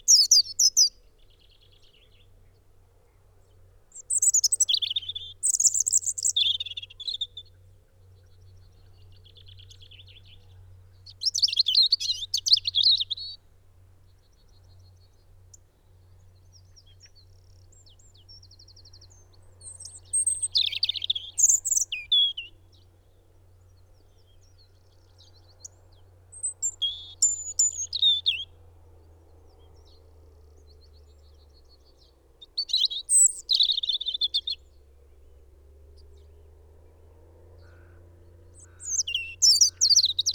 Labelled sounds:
European Robin (Erithacus rubecula)
- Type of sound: song